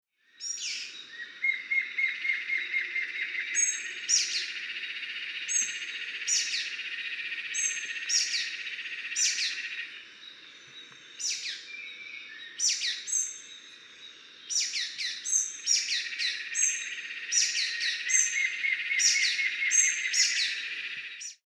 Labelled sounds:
Streak-crowned Antvireo (Dysithamnus striaticeps)
- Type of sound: song
- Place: Las Heliconias Lodge, Alajuela, Costa Rica
- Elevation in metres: 800
- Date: 2010-03-26 06:00
- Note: (Background: Olive Tanager, Howler monkey)